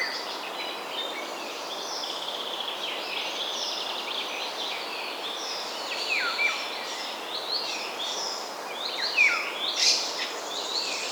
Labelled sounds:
Eurasian Golden Oriole (Oriolus oriolus)